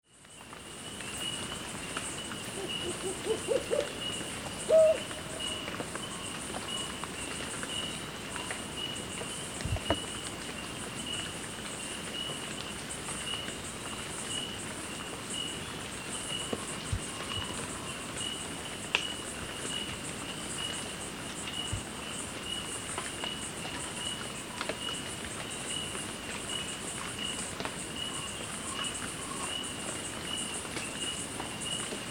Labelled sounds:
Rufous-banded Owl (Strix albitarsis)
- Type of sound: song
- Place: Pichincha: Tandayapa ridge 3 km SSW Tandayapa, Ecuador
- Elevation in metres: 2300
- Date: 1997-03-24